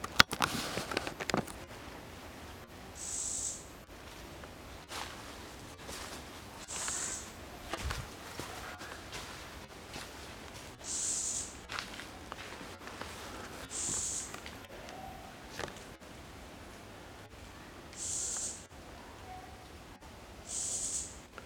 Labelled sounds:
Crescent-chested Warbler (Oreothlypis superciliosa)
- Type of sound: call
- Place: Santa Ana, Santa Ana, El Salvador
- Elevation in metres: 2000
- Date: 2018-07-03 03:30